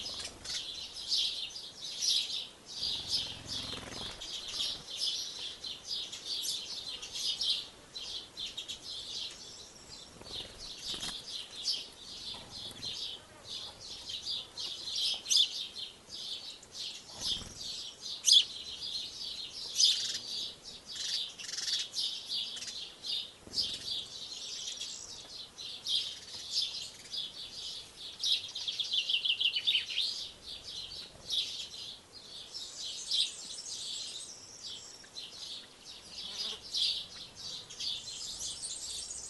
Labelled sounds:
House Sparrow (Passer domesticus)